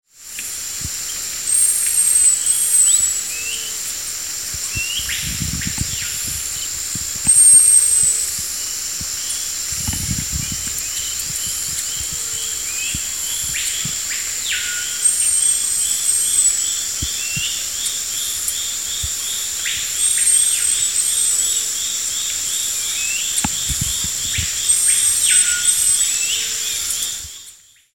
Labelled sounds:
Masked Tanager (Stilpnia nigrocincta)
- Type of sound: song
- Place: Sacha Lodge, Rio Napo, Orellana, Ecuador
- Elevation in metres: 250
- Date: 2007-08-27 06:30
- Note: Filtered enough to isolate very high frequency vocalization